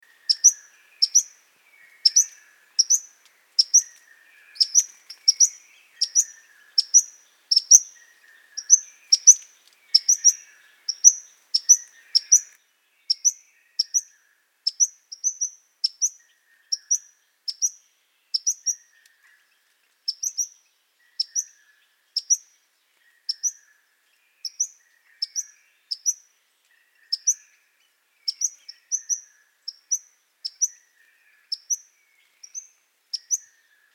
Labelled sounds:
Yellow-throated Woodland Warbler (Phylloscopus ruficapilla)
- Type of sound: song
- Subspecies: ruficapilla
- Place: Rugbos picnic site, Kou-Kamma, Western District, Eastern Cape, South Africa
- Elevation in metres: 240
- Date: 2019-11-15 09:35
- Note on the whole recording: A pair came very close a few times suspected of nesting nearby (low in the forest)